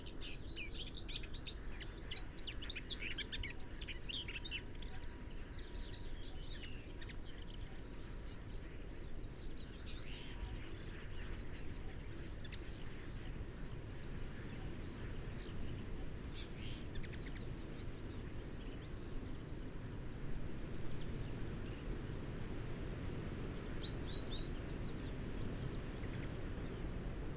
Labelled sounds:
Common Whitethroat (Curruca communis)
- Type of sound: song
- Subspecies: communis
- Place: Ryedale District (near Helperthorpe), North Yorkshire, England, United Kingdom
- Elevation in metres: 80
- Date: 2020-04-21 06:22